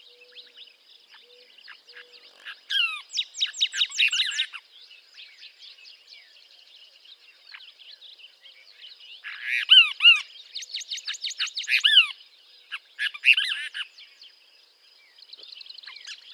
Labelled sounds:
Cassin's Kingbird (Tyrannus vociferans)
- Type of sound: dawn song